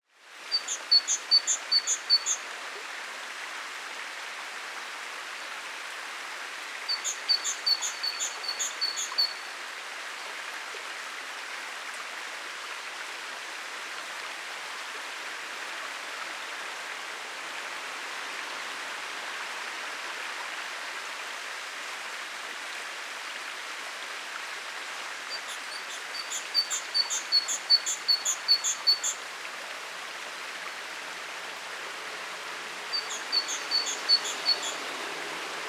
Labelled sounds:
Great Tit (Parus major)
- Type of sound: song
- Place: Eshaqi, North Khorasan Province, Iran
- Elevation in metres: 600
- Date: 2022-04-28 11:10
- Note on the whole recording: Same bird as XC743459, XC743461, XC743463 and XC743465. High-pass filtered. sd702 + me66